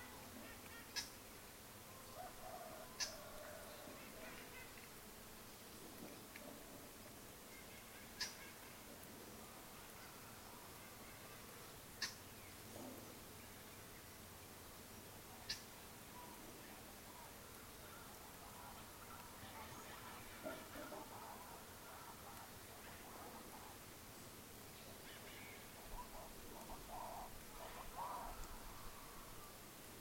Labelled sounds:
Rufous-necked Foliage-gleaner (Syndactyla ruficollis)
- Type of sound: territorial vocalisation?